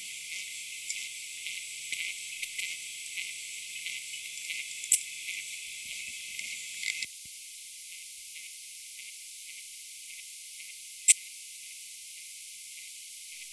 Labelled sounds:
Eupholidoptera krueperi
- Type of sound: calling song